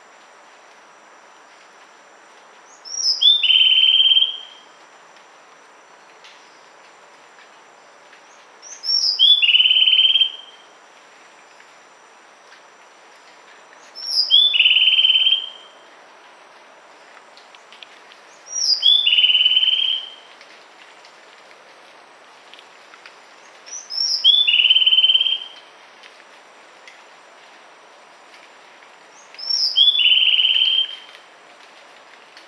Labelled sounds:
White-breasted Wood Wren (Henicorhina leucosticta)
- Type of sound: song